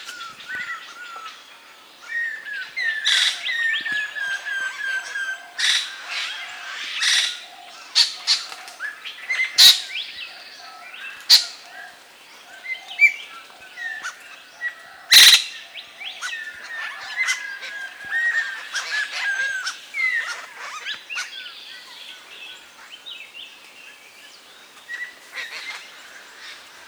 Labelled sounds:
Lesser Necklaced Laughingthrush (Garrulax monileger)
- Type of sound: call
- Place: eBird hotspot: Baan Song Nok, Kaeng Krachan, Thailand
- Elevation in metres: 150
- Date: 2014-03-16 07:00
- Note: Small party moving through trees